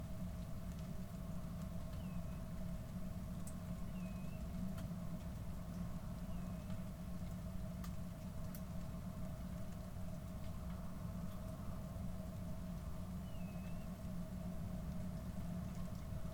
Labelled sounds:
Grey Plover (Pluvialis squatarola)
- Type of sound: flight call, nocturnal flight call
- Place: Herwijnen, West Betuwe, Gelderland, Netherlands
- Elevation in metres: 0
- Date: 2022-09-16 04:48
- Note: 4 calls